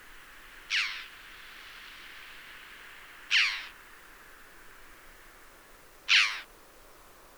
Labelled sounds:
Red-billed Chough (Pyrrhocorax pyrrhocorax)
- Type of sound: call
- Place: Gavarnie-Gèdre, Hautes-Pyrénées, Occitanie, France
- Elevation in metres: 1800
- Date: 2020-06-25 12:14